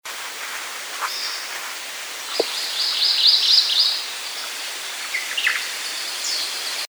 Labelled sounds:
Hawaii Amakihi (Chlorodrepanis virens)
- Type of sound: call, song
- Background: Omao (Myadestes obscurus)
- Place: Pu'u O'o trail, E slope Mauna Kea, Hawai'i (Big Is), HA, United States
- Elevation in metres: 1800
- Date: 2016-04-08 11:30
- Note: Natural song and calls from an unseen bird perched in canopy of native forest